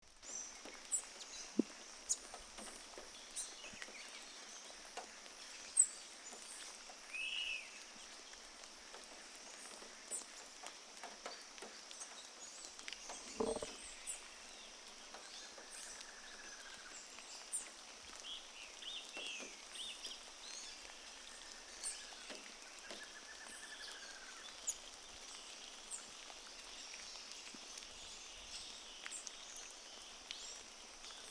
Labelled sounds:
Green-headed Tanager (Tangara seledon)
- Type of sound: call
- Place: Itabela, Bahia, Brazil
- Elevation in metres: 160
- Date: 2013-08-21 06:30